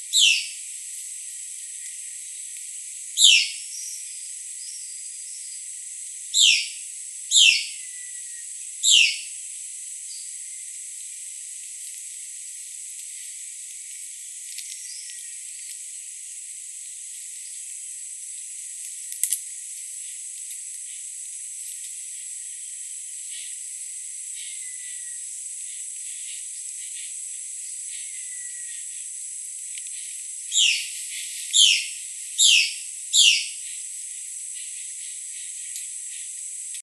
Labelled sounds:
Violaceous Jay (Cyanocorax violaceus)
- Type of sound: song